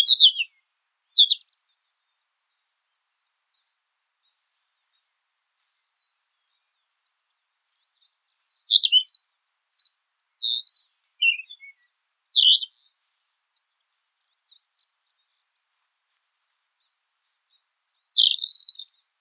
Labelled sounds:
European Robin (Erithacus rubecula)
- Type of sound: song